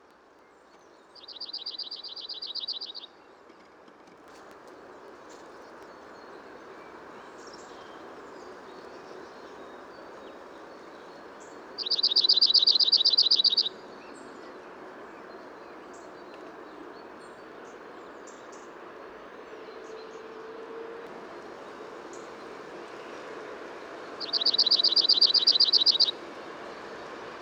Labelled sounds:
Cirl Bunting (Emberiza cirlus)
- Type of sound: song
- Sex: male
- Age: adult
- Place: Gemeinden Maria Enzersdorf (near Maria Enzersdorf), Mödling, Niederösterreich, Austria
- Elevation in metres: 300
- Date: 2024-03-22 08:00